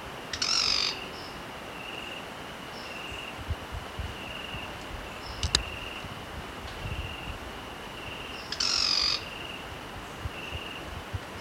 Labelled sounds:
Black-and-white Tody-Flycatcher (Poecilotriccus capitalis)
- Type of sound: call